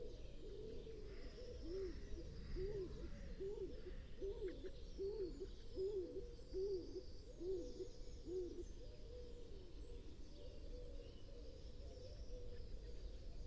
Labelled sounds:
Stock Dove (Columba oenas)
- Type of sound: call
- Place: Ryedale District (near Helperthorpe), North Yorkshire, England, United Kingdom
- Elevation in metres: 70
- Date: 2017-03-18 04:58